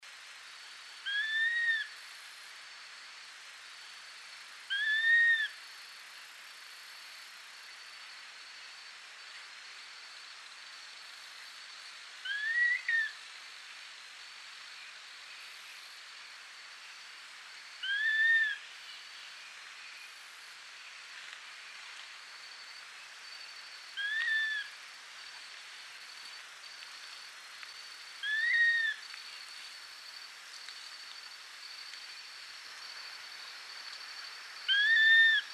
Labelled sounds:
Dusky-capped Flycatcher (Myiarchus tuberculifer)
- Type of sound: call
- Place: Achira, Samaipata, Santa Cruz, Bolivia
- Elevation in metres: 1570
- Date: 2021-02-19 11:55
- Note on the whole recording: DCB 821-13